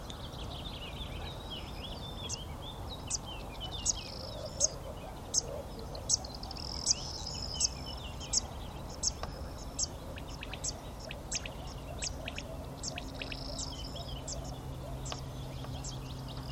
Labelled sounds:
Zitting Cisticola (Cisticola juncidis)
- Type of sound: song
- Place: Outeiro Seco, Chaves, Vila Real, Portugal
- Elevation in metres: 360
- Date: 2017-04-22 08:00